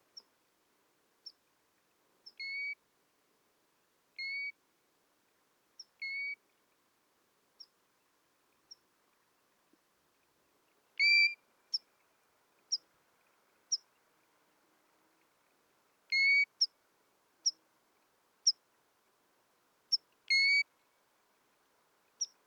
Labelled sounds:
European Golden Plover (Pluvialis apricaria)
- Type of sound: alarm call